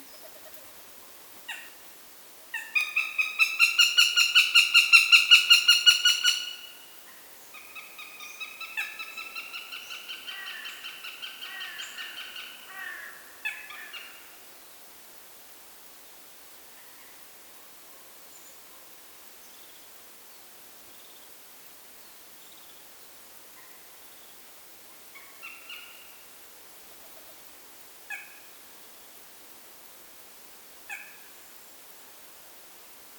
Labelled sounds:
Northern Goshawk (Accipiter gentilis)
- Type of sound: alarm call, call, flight call, two birds answering each other
- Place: Gazeran, Yvelines, Île-de-France, France
- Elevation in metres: 180
- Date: 2021-02-13 08:00